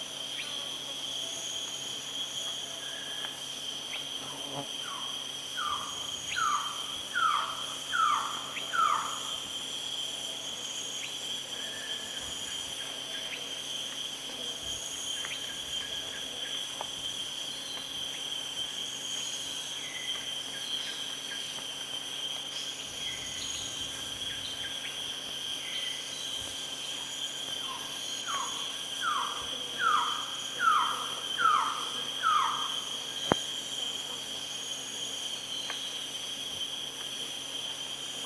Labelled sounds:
Red-naped Trogon (Harpactes kasumba)
- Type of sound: song